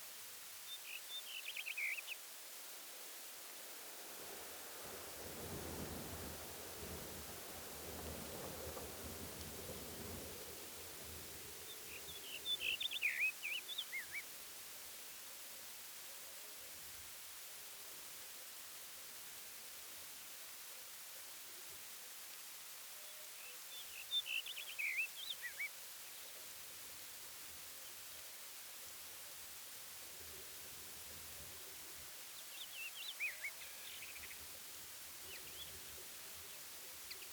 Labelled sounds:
Common Rock Thrush (Monticola saxatilis)